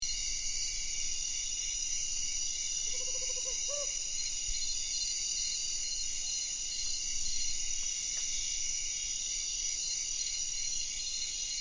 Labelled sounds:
Tropical Screech Owl (Megascops choliba)
- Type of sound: song
- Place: Yachana Reserve, Napo, Ecuador
- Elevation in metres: 340
- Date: 2011-03-14 22:54